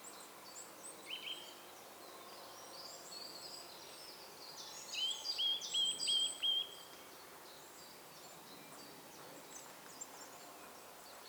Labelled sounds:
Coal Tit (Periparus ater)
- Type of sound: song